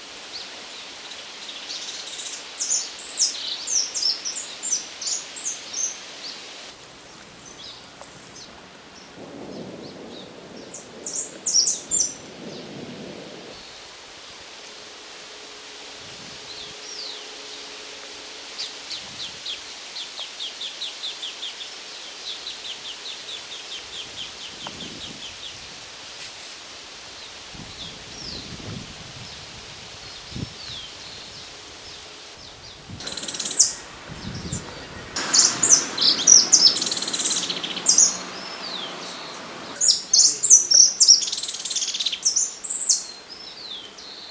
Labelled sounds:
Saffron Finch (Sicalis flaveola)